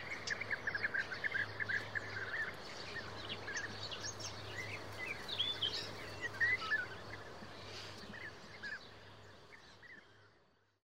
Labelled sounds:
European Bee-eater (Merops apiaster)
- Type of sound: call